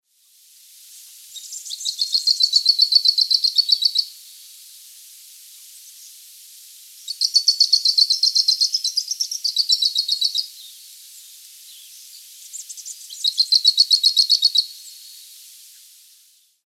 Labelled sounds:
Scale-throated Earthcreeper (Upucerthia dumetaria)
- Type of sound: song
- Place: Valle de Chaca, XV Region, Chile
- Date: 2002-11-01